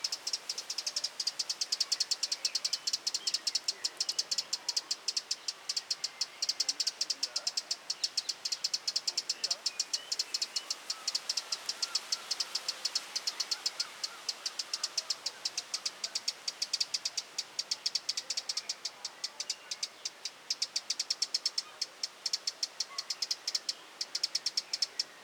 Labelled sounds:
Eurasian Wren (Troglodytes troglodytes)
- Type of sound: call
- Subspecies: troglodytes
- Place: Botanical school, Jardin des Plantes, Paris, Île-de-France, France
- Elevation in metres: 40
- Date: 2019-06-19 19:00
- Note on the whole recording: Wren calling nervously whilst foraging next to a crow family, in a public park. Background noise: passers-by, wind Distance: <3m Equipment: Tascam DR-100mkIII + Sennheiser ME66/K6 + Rycote Super Softie Edits: -6dB high-pass filter at 1500Hz